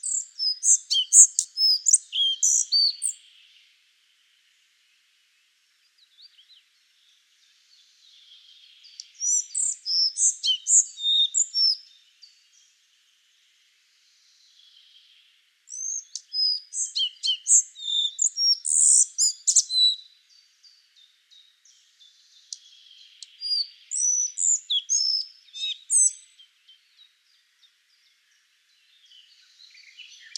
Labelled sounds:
Collared Flycatcher (Ficedula albicollis)
- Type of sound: song